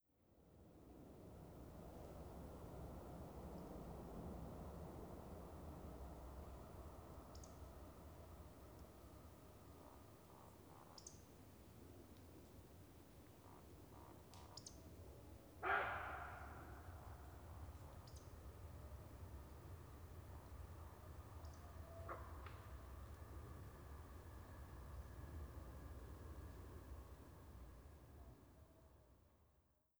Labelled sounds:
Eurasian Woodcock (Scolopax rusticola)
- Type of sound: song
- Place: Naturpark Stromberg-Heuchelberg, Baden-Württemberg, Germany
- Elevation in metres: 300
- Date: 2023-05-18 22:03